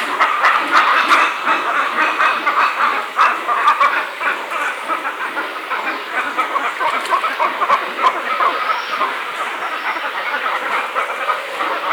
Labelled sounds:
Boat-billed Heron (Cochlearius cochlearius)
- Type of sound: call